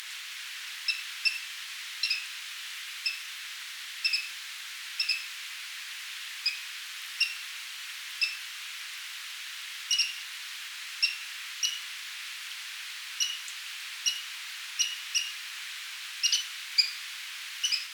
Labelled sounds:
Water Rail (Rallus aquaticus)
- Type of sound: aberrant, call
- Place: Lessebo, Lessebo Municipality, Kronoberg County, Sweden
- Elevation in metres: 150
- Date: 2023-12-28 10:00